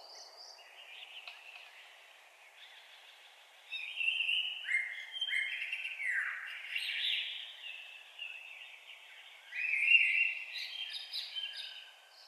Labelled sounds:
Chinese Blackbird (Turdus mandarinus)